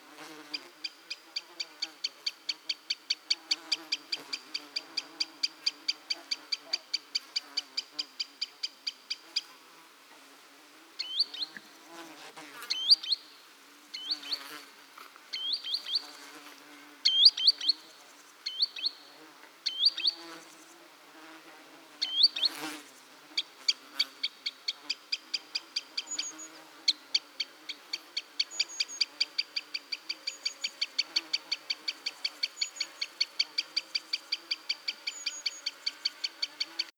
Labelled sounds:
Green Sandpiper (Tringa ochropus)
- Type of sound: call